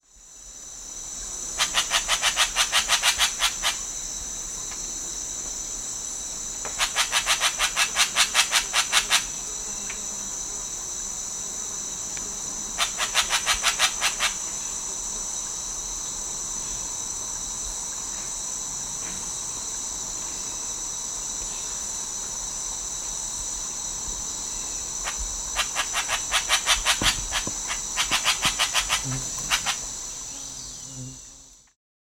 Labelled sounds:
Black-cheeked Ant Tanager (Habia atrimaxillaris)
- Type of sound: call
- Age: adult
- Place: Esquinas Rainforest Lodge, La Gamba, Puntarenas, Costa Rica
- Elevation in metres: 90
- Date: 2023-07-03 16:43
- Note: Calls given from a perch near a stream where other birds were bathing